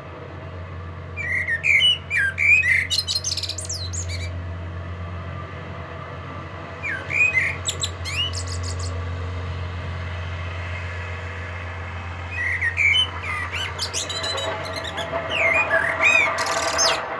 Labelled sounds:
Common Blackbird (Turdus merula)
- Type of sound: song